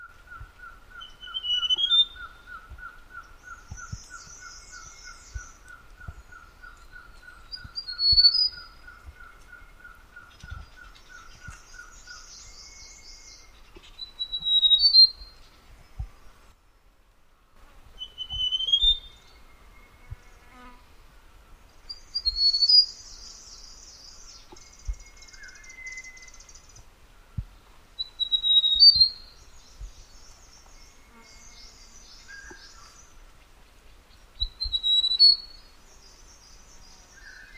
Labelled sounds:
Mountain Tailorbird (Phyllergates cucullatus)
- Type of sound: song
- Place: Yongkola, Bhutan
- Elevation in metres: 1900
- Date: 2014-04-14 09:00
- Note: Noise reduction applied